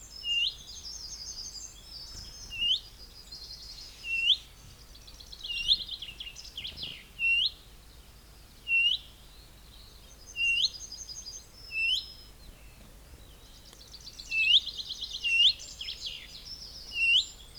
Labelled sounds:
Willow Warbler (Phylloscopus trochilus)
- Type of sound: call